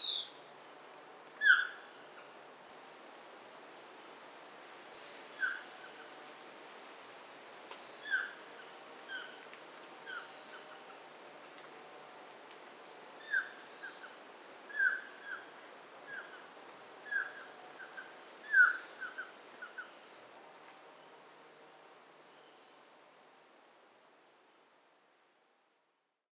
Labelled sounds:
Yellow-throated Toucan (Ramphastos ambiguus)
- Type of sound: call